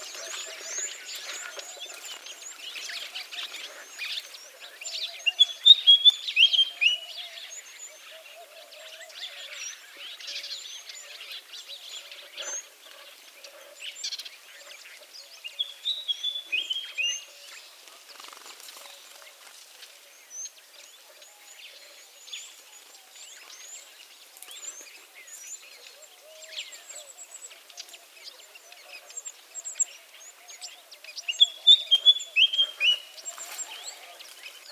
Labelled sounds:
White-browed Fantail (Rhipidura aureola)
- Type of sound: song